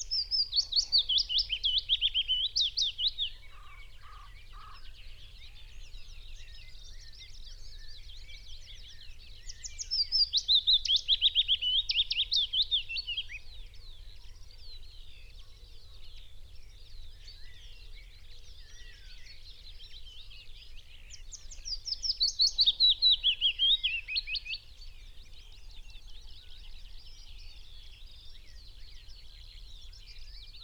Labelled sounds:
Willow Warbler (Phylloscopus trochilus)
- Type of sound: song